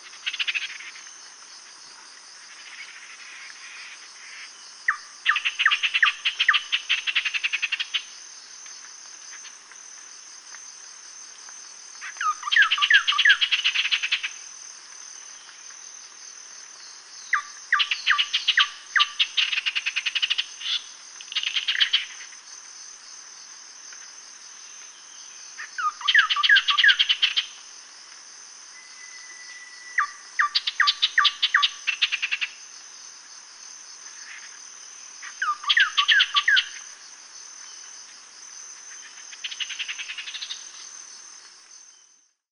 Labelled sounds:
Bold-striped Tit-Babbler (Mixornis bornensis)